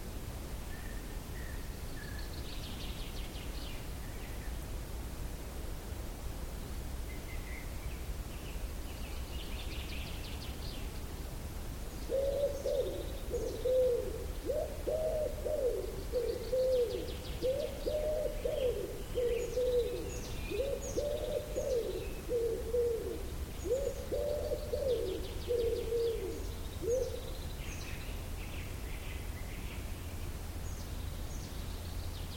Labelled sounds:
Common Wood Pigeon (Columba palumbus)
- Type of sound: song